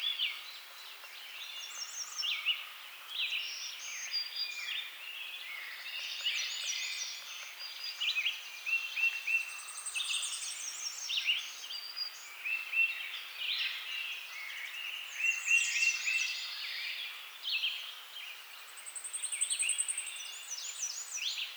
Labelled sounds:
Blackpoll Warbler (Setophaga striata)
- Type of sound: song
- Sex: male
- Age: adult
- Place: GWNF, Road 374, Shenandoah County, Virginia, United States
- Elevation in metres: 650
- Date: 2023-05-15 12:32